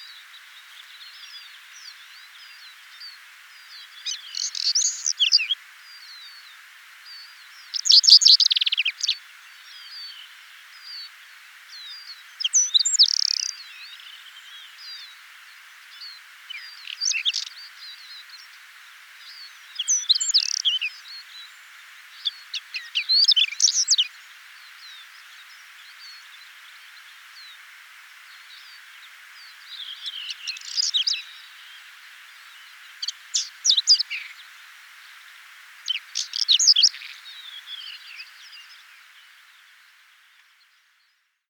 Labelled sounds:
Whinchat (Saxicola rubetra)
- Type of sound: song